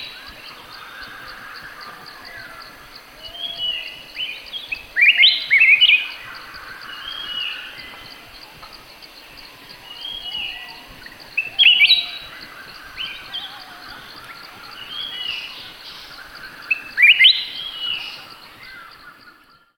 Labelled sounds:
Black-crested Bulbul (Rubigula flaviventris)
- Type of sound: song